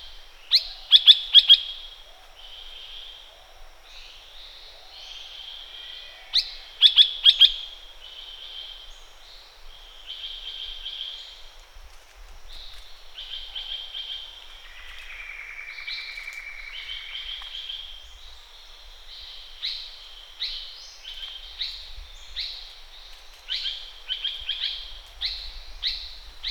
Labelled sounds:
Australian Logrunner (Orthonyx temminckii)
- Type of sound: call